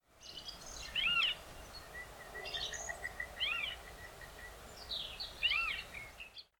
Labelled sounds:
Western Marsh Harrier (Circus aeruginosus)
- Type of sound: song
- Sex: male
- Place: Skärjavan, Rönnholm, Nordmaling Municipality, Västerbottens län, Sweden
- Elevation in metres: 10
- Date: 2020-05-06 08:00